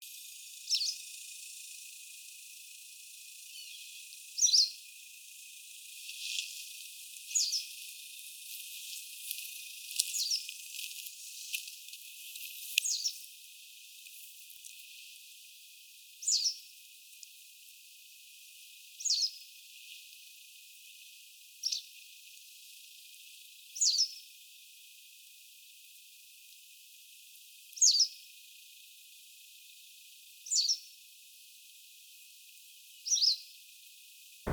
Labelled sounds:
White Wagtail (Motacilla alba)
- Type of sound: call
- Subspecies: alba
- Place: Urzhumskoye lesnichestvo, Zvenigovsky District, Mari El Republic, Russian Federation
- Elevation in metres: 70
- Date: 2014-04-19 12:00